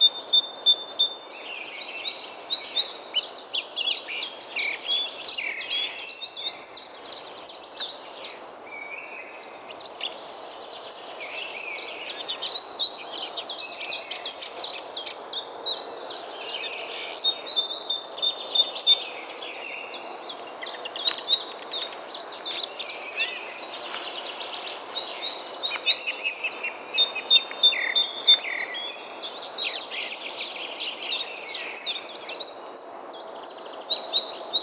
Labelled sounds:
Great Tit (Parus major)
- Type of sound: song